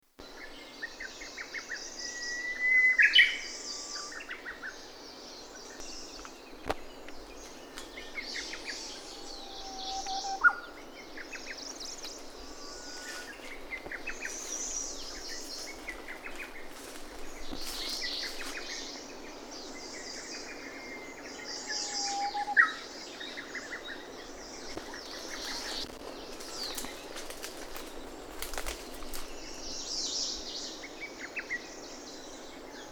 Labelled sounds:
Japanese Bush Warbler (Horornis diphone)
- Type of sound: song
- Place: Miyake-jima, lakeside (2), Japan
- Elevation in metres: 60
- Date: 2013-06-19 09:26